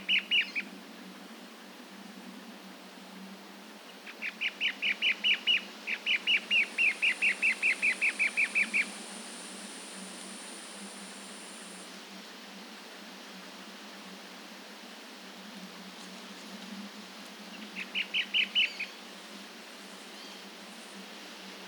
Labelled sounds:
Silvery-flanked Antwren (Myrmotherula luctuosa)